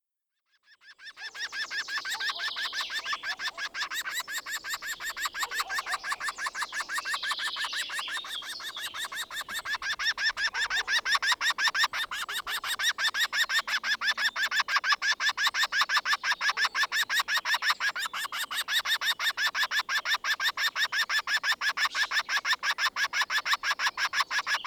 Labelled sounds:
Middle Spotted Woodpecker (Dendrocoptes medius)
- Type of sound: begging call
- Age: juvenile
- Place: Gmina Pępowo (near Ludwinowo), gostyński, wielkopolskie, Poland
- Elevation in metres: 140
- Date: 2019-05-30 09:00
- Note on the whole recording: Nesting hollow in an oak sp. tree at the height of 2 m